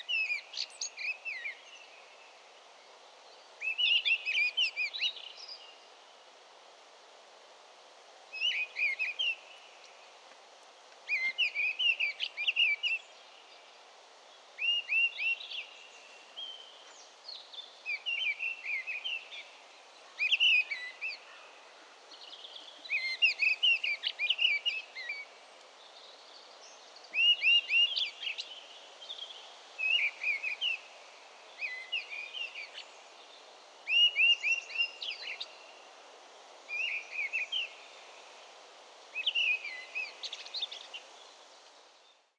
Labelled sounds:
Mistle Thrush (Turdus viscivorus)
- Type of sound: song